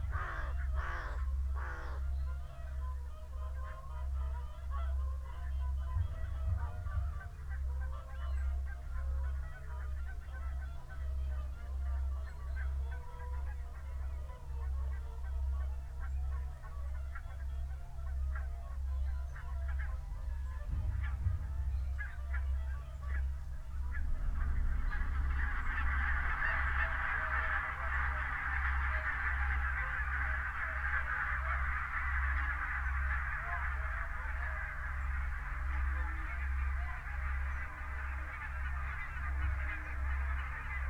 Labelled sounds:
Barnacle Goose (Branta leucopsis)